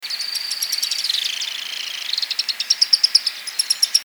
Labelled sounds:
Buff-winged Cinclodes (Cinclodes fuscus)
- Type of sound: song
- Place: Valle Challhuaco, Bariloche (PN Nahuel Huapi), Río Negro, Argentina
- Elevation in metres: 1500
- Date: 2012-11-10